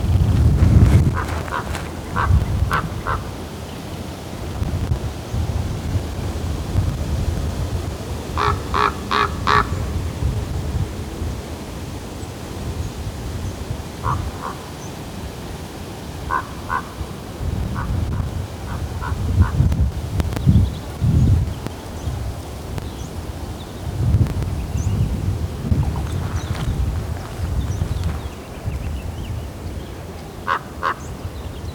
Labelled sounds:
Northern Raven (Corvus corax)
- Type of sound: flight call
- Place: Parque Estatal Cerro Punhuato, Mexico
- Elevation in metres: 2200
- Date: 2012-04-23 11:30
- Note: Subtropical Dry Shrubland. Four crows flying around